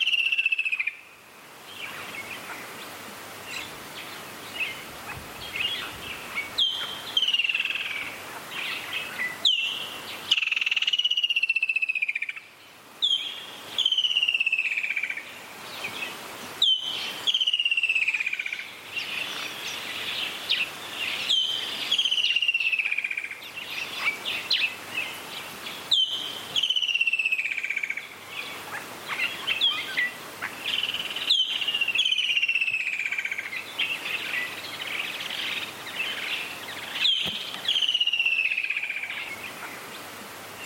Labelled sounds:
Woodland Kingfisher (Halcyon senegalensis)
- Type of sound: call